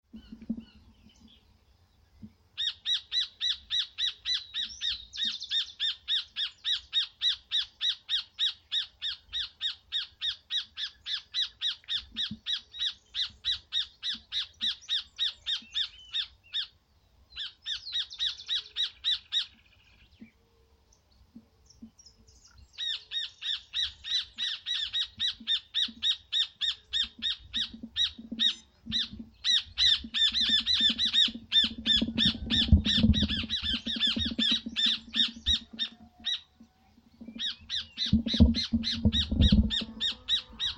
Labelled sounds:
Rufous Hornero (Furnarius rufus)
- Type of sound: alarm call
- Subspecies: rufus
- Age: adult
- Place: Parque Nacional El Palmar, Colón, Entre Ríos, Argentina
- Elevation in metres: 30
- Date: 2019-12-08 16:00